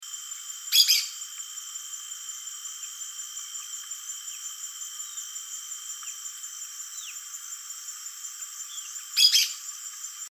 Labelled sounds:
Yellow-chevroned Parakeet (Brotogeris chiriri)
- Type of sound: call
- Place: Formosa, Formosa, Goiás, Brazil
- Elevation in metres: 900
- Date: 2014-10-25 19:50